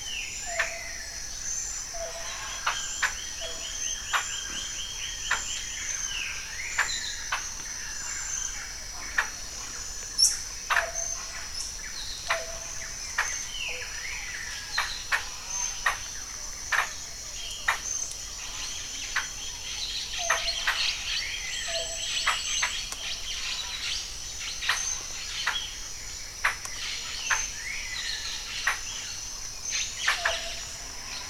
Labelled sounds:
Black-bellied Gnateater (Conopophaga melanogaster)